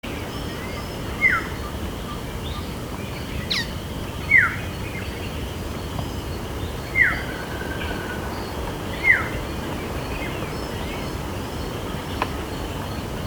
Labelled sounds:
Black-headed Oriole (Oriolus larvatus)
- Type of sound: song
- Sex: male
- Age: adult
- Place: Dududu (near Emahlathini), Ugu District Municipality, KwaZulu-Natal, South Africa
- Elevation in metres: 240
- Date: 2023-12-20 07:00